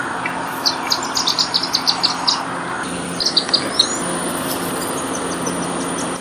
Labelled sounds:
River Tyrannulet (Serpophaga hypoleuca)
- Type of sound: song
- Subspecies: hypoleuca
- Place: Iranduba, Amazonas, Brazil
- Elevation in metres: 40
- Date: 2019-08-04 8:19